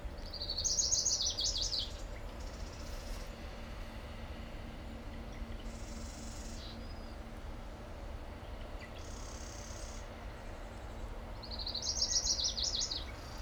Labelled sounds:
Chestnut-sided Warbler (Setophaga pensylvanica)
- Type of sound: song
- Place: Arcata, Humboldt County, California, United States
- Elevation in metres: 10
- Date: 2015-06-16 10:20